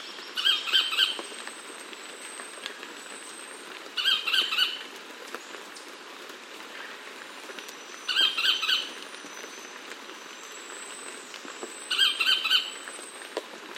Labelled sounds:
White-eyed Foliage-gleaner (Automolus leucophthalmus)
- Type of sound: call
- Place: Boa Nova wet forest, Bahia, Brazil
- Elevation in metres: 800
- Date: 2017-03-16 07:00